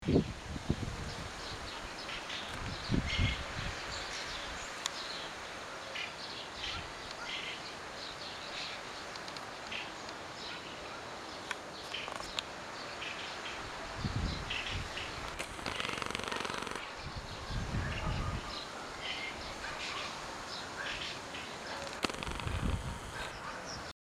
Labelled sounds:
Fieldfare (Turdus pilaris)
- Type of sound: song
- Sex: male
- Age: adult
- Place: Toky, Pidvolochys'kyi district, Ternopil's'ka oblast, Ukraine
- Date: 2020-05-28 17:41